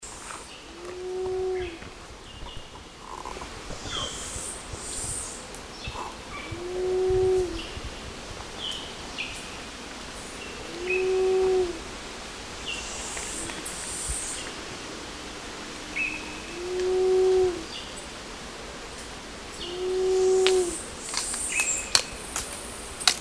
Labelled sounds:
Key West Quail-Dove (Geotrygon chrysia)
- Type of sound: song
- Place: Susua State Forest, Puerto Rico
- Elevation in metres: 265
- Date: 2010-04-07 18:00
- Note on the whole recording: Natural song from bird visually confirmed. Perched about 5 m up in semi-deciduous forest in valley bottom. When singing, pulls bill down into chest (the latter inflating greatly)